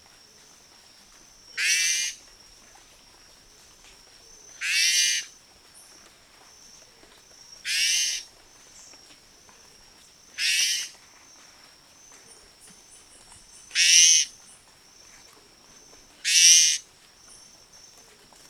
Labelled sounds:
Varied Solitaire (Myadestes coloratus)
- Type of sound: call